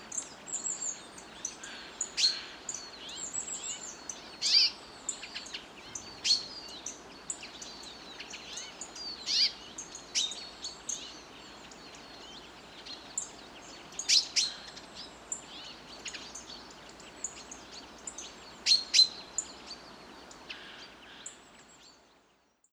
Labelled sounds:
Rustic Bunting (Emberiza rustica)
- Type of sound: call